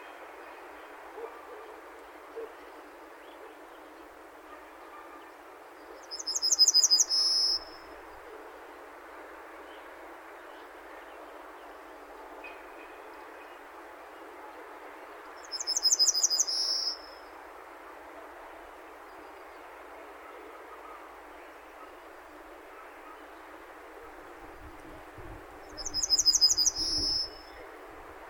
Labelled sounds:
Yellowhammer (Emberiza citrinella)
- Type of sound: song